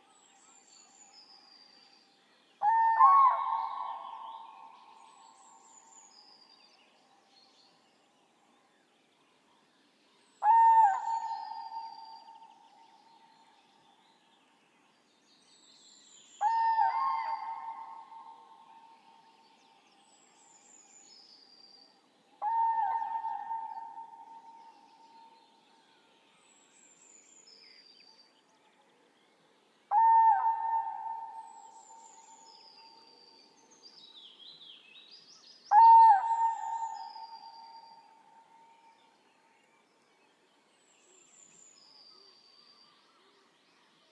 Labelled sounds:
Common Crane (Grus grus)
- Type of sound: call